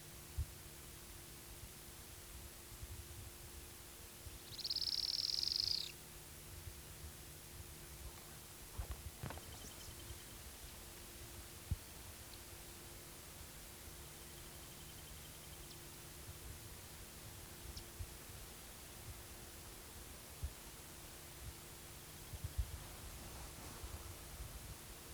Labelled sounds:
Streak-backed Canastero (Asthenes wyatti)